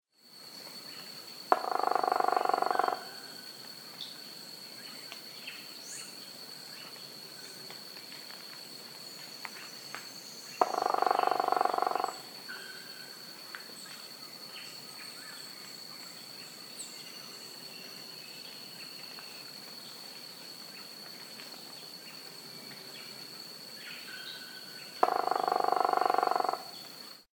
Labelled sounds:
Blond-crested Woodpecker (Celeus flavescens)
- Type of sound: drumming
- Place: Ubatuba, SP. Folha Seca, Brazil
- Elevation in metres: 10
- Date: 2010-12-28 08:00